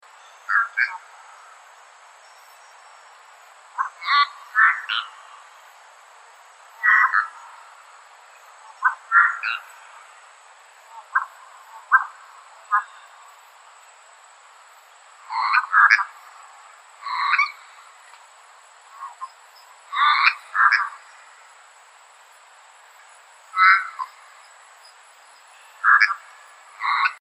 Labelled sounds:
Yellow-faced Myna (Mino dumontii)
- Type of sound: call
- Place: Batanta Island, Indonesia
- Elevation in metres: 40
- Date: 2009-08-03